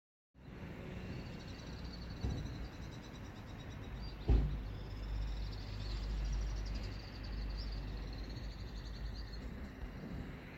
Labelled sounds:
Alpine Swift (Tachymarptis melba)
- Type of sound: flight call
- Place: San Giovanni in Fiore, Provincia di Cosenza, Calabria, Italy
- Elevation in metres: 1000
- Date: 2020-10-09 18:30